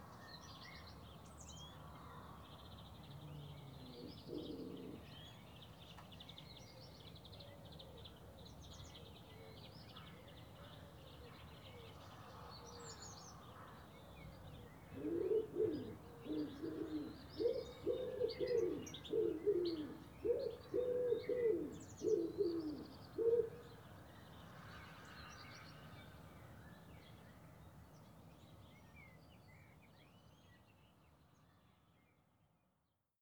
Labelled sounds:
Common Wood Pigeon (Columba palumbus)